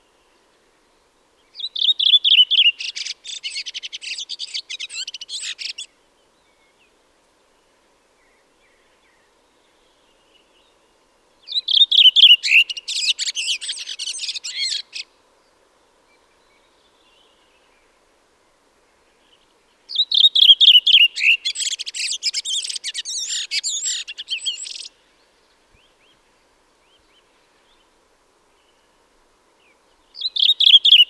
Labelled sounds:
Redwing (Turdus iliacus)